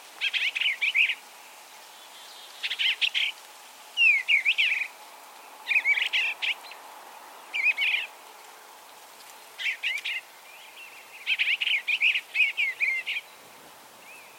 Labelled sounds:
Eastern Bluebird (Sialia sialis)
- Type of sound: song